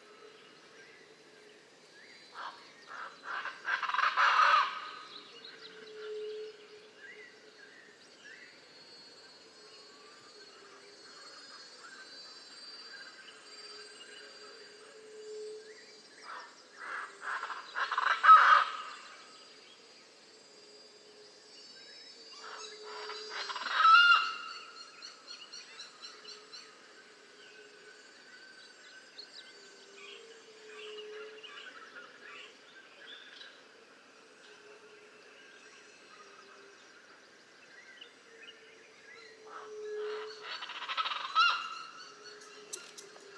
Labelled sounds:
Rufous-bellied Chachalaca (Ortalis wagleri)